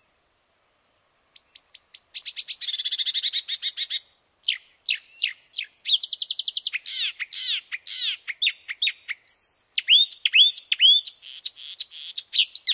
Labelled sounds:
Marsh Warbler (Acrocephalus palustris)